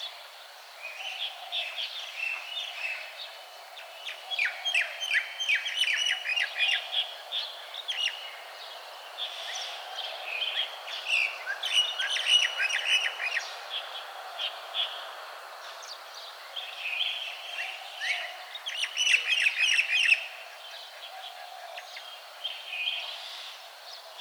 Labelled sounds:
Crested Myna (Acridotheres cristatellus)